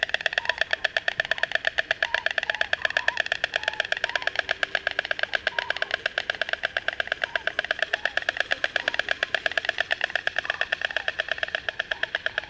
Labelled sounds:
White Stork (Ciconia ciconia)
- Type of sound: bill clapping
- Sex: female, male
- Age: adult
- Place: Vega de Toledo (near Burujón), Toledo, Castilla-La Mancha, Spain
- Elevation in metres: 420
- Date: 2024-01-22 19:00
- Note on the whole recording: White storks in the nest at dusk, while cranes arrive at the roost